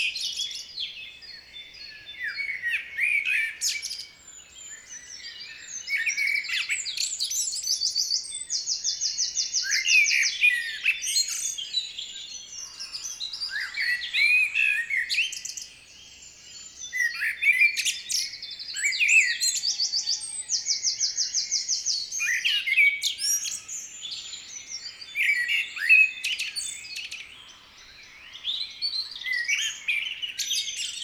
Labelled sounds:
Common Blackbird (Turdus merula)
- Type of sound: song